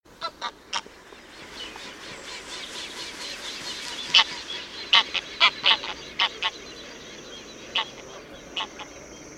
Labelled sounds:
Greylag Goose (Anser anser)
- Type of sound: flight call
- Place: Tessenderlo, Limburg, Vlaanderen, Belgium
- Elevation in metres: 20
- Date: 2020-05-08 21:55